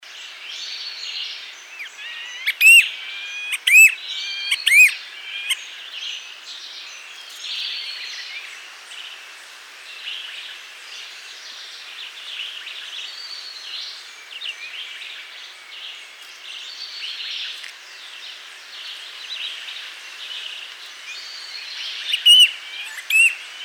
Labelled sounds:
White-throated Woodcreeper (Xiphocolaptes albicollis)
- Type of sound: song
- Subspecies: albicollis
- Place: Parque do Zizo, Sao Paulo state, Brazil
- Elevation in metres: 650
- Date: 2006-11-09 05:23
- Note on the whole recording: Edge of humid forest. One of the birds in XC80498, 20 mins after playback